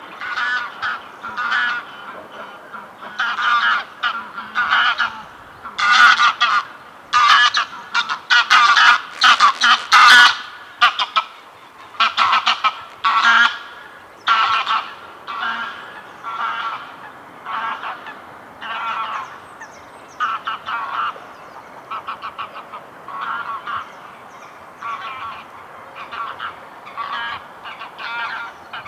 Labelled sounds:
Greylag Goose (Anser anser)
- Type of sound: call, flight call
- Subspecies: anser
- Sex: female, male
- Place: Karower Teiche, Berlin, Germany
- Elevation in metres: 50
- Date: 2017-03-12 09:10
- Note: calls of a pair flying past